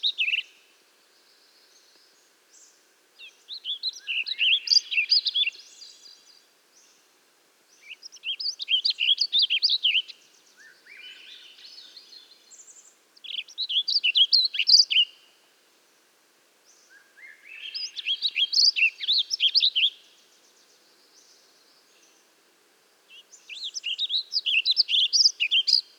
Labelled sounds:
Warbling Vireo (Vireo gilvus)
- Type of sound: song